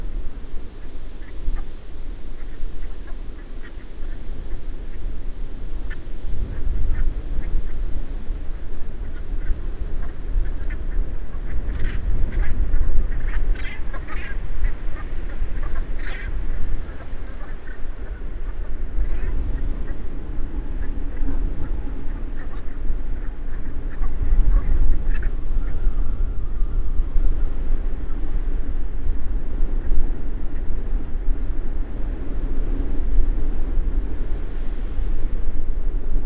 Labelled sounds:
Brant Goose (Branta bernicla)
- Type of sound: flight call
- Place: Suffolk Coastal District (near Butley), Suffolk, England, United Kingdom
- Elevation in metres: 0
- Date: 2014-11-13 09:02
- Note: Brent geese flight call ... not filtered ... parabolic ... very ... very windy